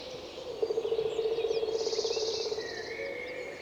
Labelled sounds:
Black Woodpecker (Dryocopus martius)
- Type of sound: drumming
- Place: Fontainebleau, Seine-et-Marne, Île-de-France, France
- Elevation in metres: 130
- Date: 2020-05-18 06:00